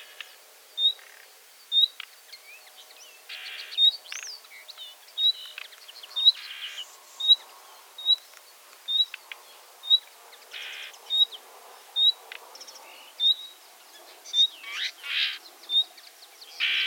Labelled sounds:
Common Nightingale (Luscinia megarhynchos)